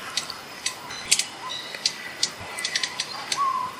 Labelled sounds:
Fork-tailed Woodnymph (Thalurania furcata)
- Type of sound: song
- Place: Araguaína, State of Tocantins Campus UFT, Brazil
- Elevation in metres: 260
- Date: 2019-07-18 7:20